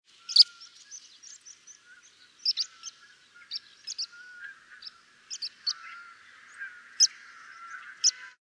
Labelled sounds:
Meadow Pipit (Anthus pratensis)
- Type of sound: flight call
- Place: Uitkerkse polders, West-Vlaanderen, Belgium
- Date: 2007-09-23 09:50